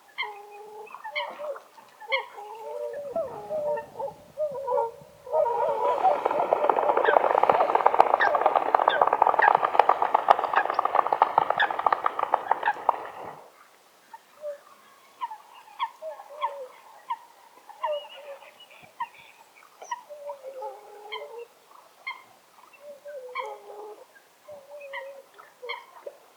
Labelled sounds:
Tundra Swan (Cygnus columbianus)
- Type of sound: alarm call, call, flight call
- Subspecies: bewickii
- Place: Lachaussée, Meuse, Grand Est, France
- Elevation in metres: 220
- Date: 2019-02-17 14:00
- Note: 3 birds calling and taking off